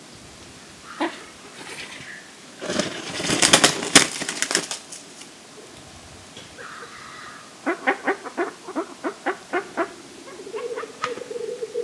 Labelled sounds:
Black Grouse (Lyrurus tetrix)
- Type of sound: song
- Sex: female, male
- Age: adult
- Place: Mjelde, Tromsø, Norway
- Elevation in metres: 20
- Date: 2023-05-04 04:30
- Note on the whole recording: Drop-rig left on ground near known site of lek, mic placed with ca. 22 cm apart on beech stick with muffs and rolled into speaker-fabric for camouflage and wind-protection. Tied to twig ab. 20 cm from ground level. Recorder left alone for ab. 12 hours each session. 32bit float